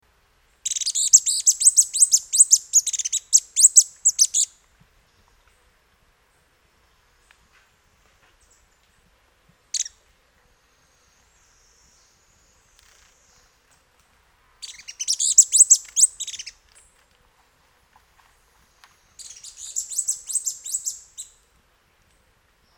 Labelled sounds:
Orange-crested Flycatcher (Myiophobus phoenicomitra)
- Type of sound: call
- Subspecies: litae
- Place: Milpe, Pichincha, Ecuador
- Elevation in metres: 1200
- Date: 2010-09-08 10:00
- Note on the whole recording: chattery calls from one of a pair of birds (female?)